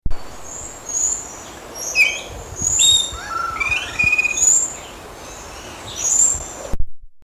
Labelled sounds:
Tongan Megapode (Megapodius pritchardii)
- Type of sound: duet, song
- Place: Motu Molemole, Vai Lahi Crater Lake, Niuafo'ou Island, Tonga
- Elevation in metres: 20
- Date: 2010-09-24